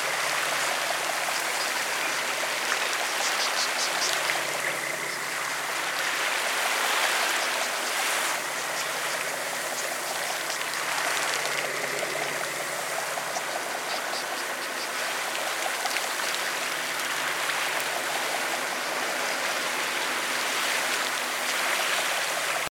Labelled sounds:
Fluttering Shearwater (Puffinus gavia)
- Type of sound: call